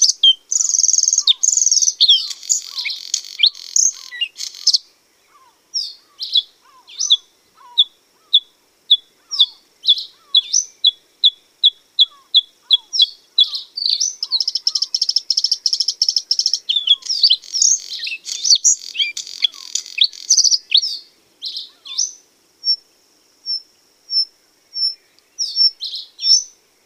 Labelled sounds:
Bluethroat (Luscinia svecica)
- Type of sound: song